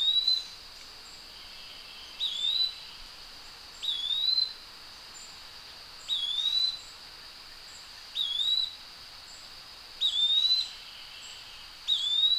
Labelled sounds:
Eastern Wood Pewee (Contopus virens)
- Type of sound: song